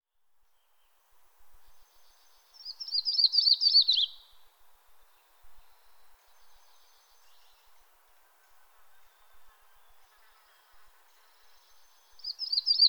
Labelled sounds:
Audubon's Warbler (Setophaga auduboni)
- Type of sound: song
- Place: May Lake, Yosemite NP, California, United States
- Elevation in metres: 2700
- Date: 2007-07-02 08:22